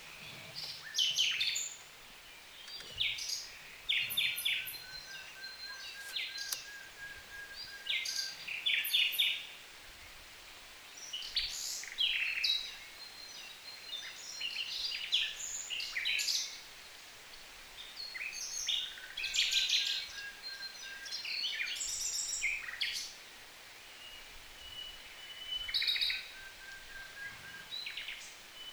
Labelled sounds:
Common Nightingale (Luscinia megarhynchos)
- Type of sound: song